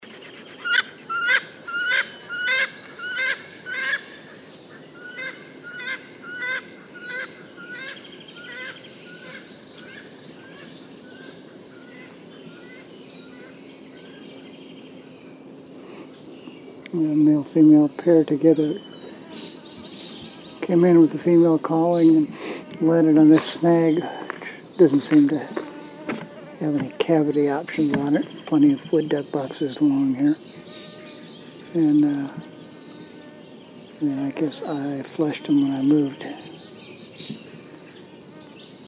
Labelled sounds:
Wood Duck (Aix sponsa)
- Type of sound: call
- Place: Grizzly Slough, Sacramento County, California, United States
- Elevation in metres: 10
- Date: 2018-05-27 08:53
- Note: female alarm calls from a flushing pair, narration at end